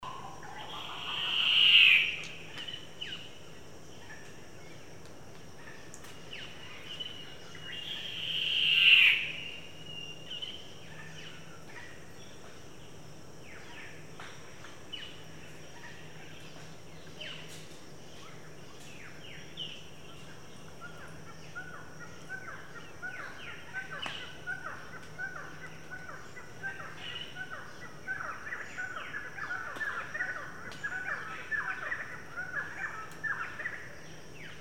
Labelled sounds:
Shining Flycatcher (Myiagra alecto)
- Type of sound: call
- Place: Daintree National Park, Queensland, Australia
- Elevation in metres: 10
- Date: 2013-12-27 07:00
- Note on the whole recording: Calls twice, then stops for about 30 seconds and calls three more times. Recorded in the Marrdja Mangroves